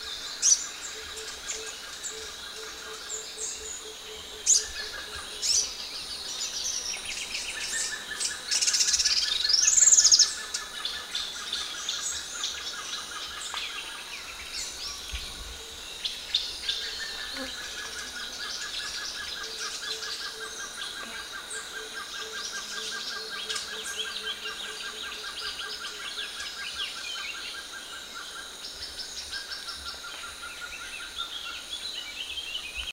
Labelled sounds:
Olive-bellied Sunbird (Cinnyris chloropygius)
- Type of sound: call